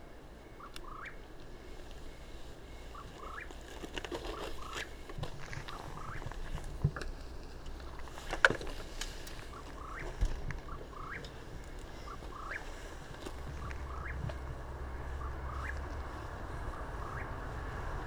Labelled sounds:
Mexican Whip-poor-will (Antrostomus arizonae)
- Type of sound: song